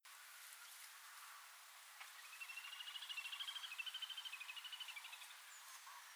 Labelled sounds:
Little Grebe (Tachybaptus ruficollis)
- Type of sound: song
- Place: Pannerden, Rijnwaarden, Gelderland, Netherlands
- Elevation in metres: 10
- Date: 2016-04-19 15:11